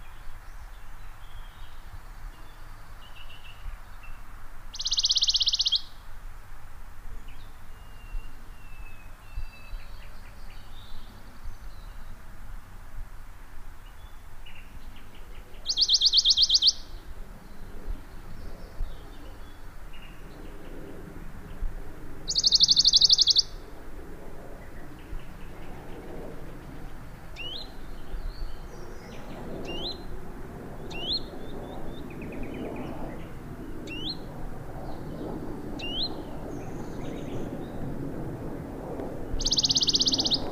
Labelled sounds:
Western Bonelli's Warbler (Phylloscopus bonelli)
- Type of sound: song